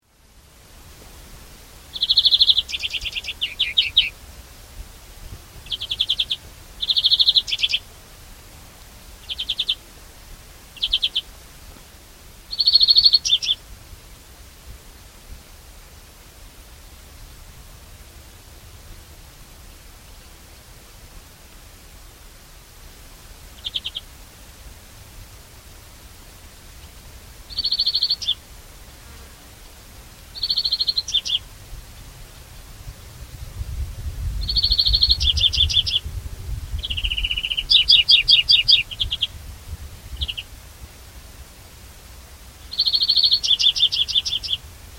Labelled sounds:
European Greenfinch (Chloris chloris)
- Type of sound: song
- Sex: male
- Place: Belotrup, Strelcha, Pazardzhik Province, Bulgaria
- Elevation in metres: 650
- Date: 2015-07-16 18:59